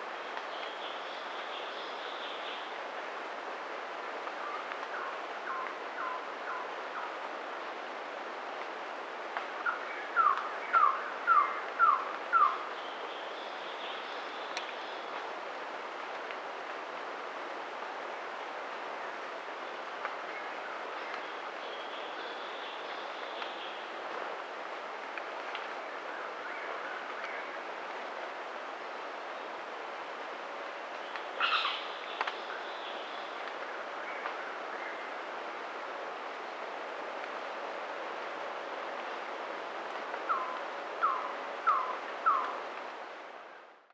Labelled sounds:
Red-headed Trogon (Harpactes erythrocephalus)
- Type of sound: song